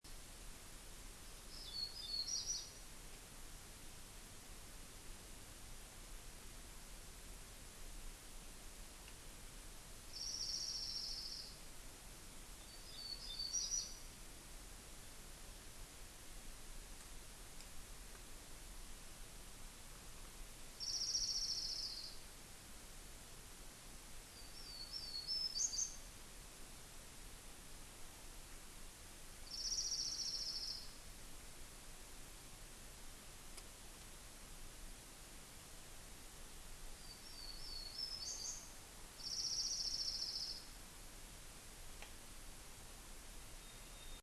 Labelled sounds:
Townsend's Warbler (Setophaga townsendi)
- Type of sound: song
- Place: Bischof Island, Haida Gwaii, British Columbia, Canada
- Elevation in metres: 20
- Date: 2012-05-13 07:00
- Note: No modifications to recording. Habitat is old growth spruce-hemlock-red cedar forest. Unit approximately 100 m from shoreline